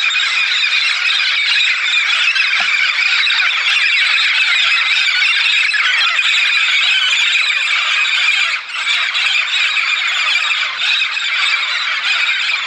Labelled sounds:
Red-spectacled Amazon (Amazona pretrei)
- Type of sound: flight call